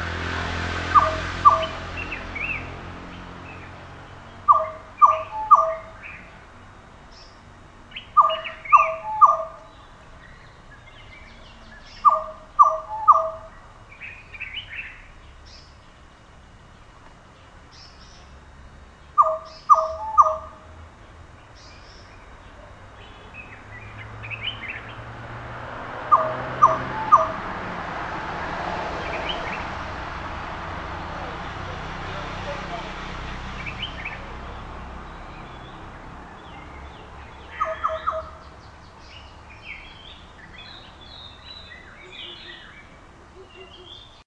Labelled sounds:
Tropical Boubou (Laniarius major)
- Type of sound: call